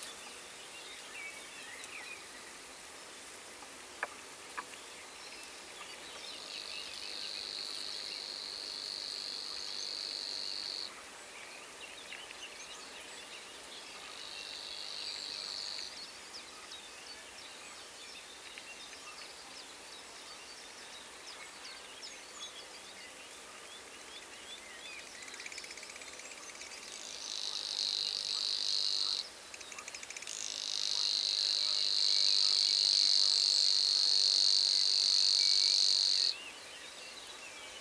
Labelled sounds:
Savi's Warbler (Locustella luscinioides)